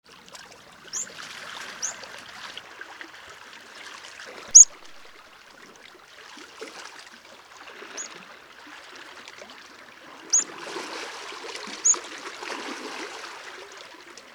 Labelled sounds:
European Rock Pipit (Anthus petrosus)
- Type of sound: call
- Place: Enebågsudden, Brevik, Västergötland, Sweden
- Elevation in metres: 90
- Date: 2012-09-22 12:13
- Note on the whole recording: Calls from 2 resting birds on migration